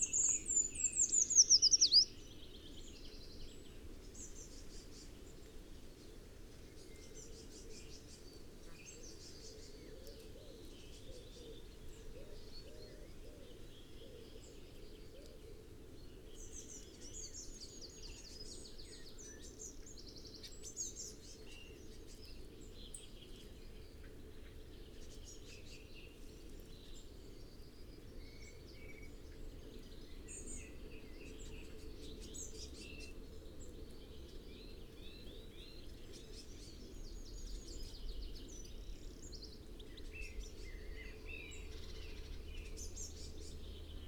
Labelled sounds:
Eurasian Treecreeper (Certhia familiaris)
- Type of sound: song
- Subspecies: britannica
- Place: Ryedale District (near West Lutton), North Yorkshire, England, United Kingdom
- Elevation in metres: 100
- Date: 2018-07-02 06:41
- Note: Treecreeper song ... not filtered ... parabolic ... background noise